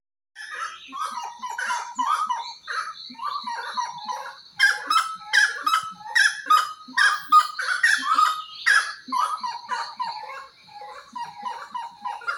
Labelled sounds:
Grey-cowled Wood Rail (Aramides cajaneus)
- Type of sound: song
- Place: El Valle de Antón, Coclé Province, Panama
- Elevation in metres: 600
- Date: 2022-05-22 16:35